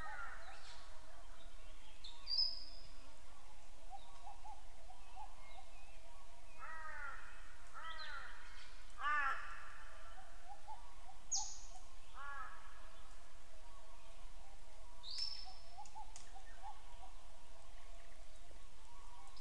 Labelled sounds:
Mistletoebird (Dicaeum hirundinaceum)